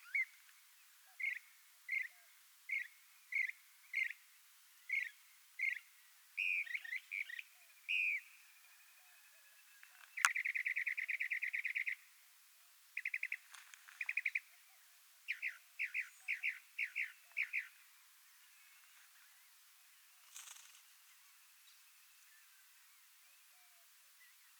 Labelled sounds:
Northern Mockingbird (Mimus polyglottos)
- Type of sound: song